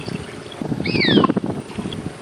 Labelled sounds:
Crane Hawk (Geranospiza caerulescens)
- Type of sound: call
- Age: adult
- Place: Pontal da Barra, Maceió, Alagoas, Brazil
- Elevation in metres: 0
- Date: 2022-01-08 9:15